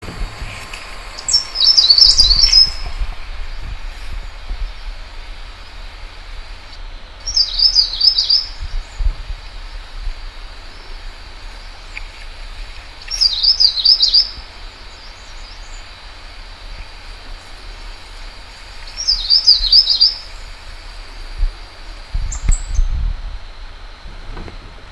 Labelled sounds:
Hainan Leaf Warbler (Phylloscopus hainanus)
- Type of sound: song
- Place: Hainan, China
- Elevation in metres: 1100
- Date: 2010-06-13 10:00